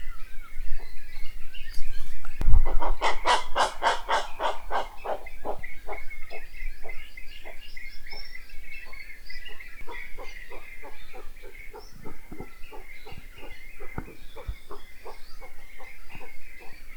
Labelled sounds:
Rusty-margined Guan (Penelope superciliaris)
- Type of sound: alarm call, duet
- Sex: female, male
- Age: adult
- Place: Goiânia, Goiás, Fazenda Lageado, Brazil
- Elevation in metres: 900
- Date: 2021-08-19 7:43